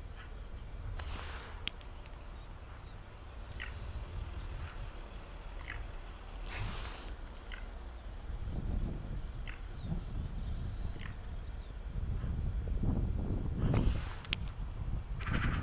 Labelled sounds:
Eurasian Magpie (Pica pica)